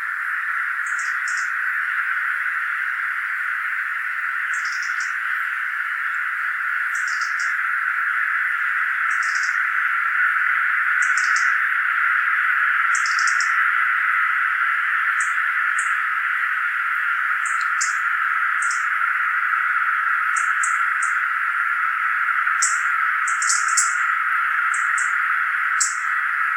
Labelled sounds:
European Robin (Erithacus rubecula)
- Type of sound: call